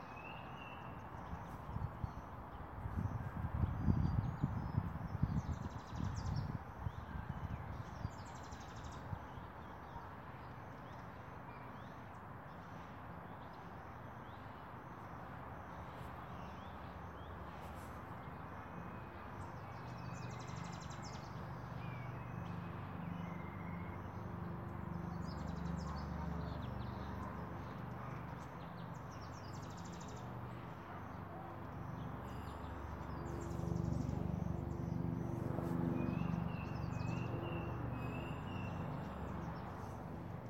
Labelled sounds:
Klaas's Cuckoo (Chrysococcyx klaas)
- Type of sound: call